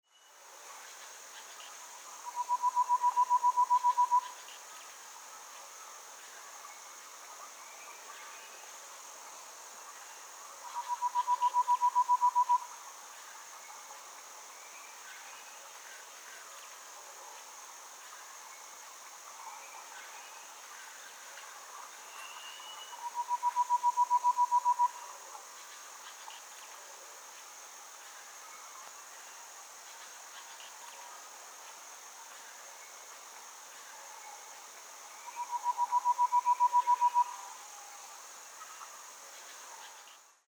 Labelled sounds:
Blue-headed Crested Flycatcher (Trochocercus nitens)
- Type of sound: song
- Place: Kirimia, Semuliki National Park, Bundibugyo, Western Region, Uganda
- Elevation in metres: 700
- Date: 2015-03-09 09:12
- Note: Same individual featured in XC287438. Habitat: primary evergreen forest